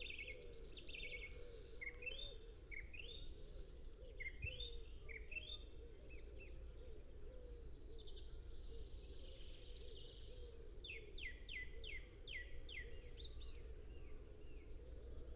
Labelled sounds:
Yellowhammer (Emberiza citrinella)
- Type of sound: song